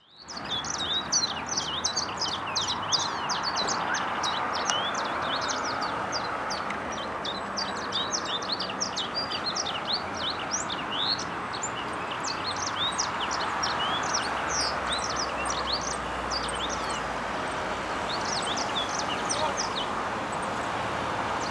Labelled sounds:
White-rumped Seedeater (Crithagra leucopygia)
- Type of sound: song
- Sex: male
- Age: adult
- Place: Tamanrasset, Tamanrasset, Tamanrasset Province, Algeria
- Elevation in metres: 1400
- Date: 2022-01-31 10:16
- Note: Don't see a bird